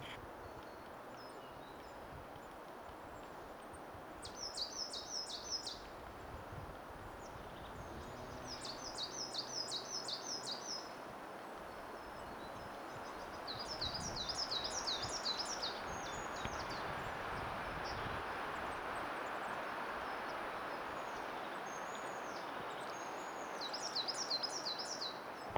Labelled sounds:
Coal Tit (Periparus ater)
- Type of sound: song
- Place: Rybnik, Rybnik, śląskie, Poland
- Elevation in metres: 280
- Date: 2020-03-13 14:00
- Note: Coniferous forest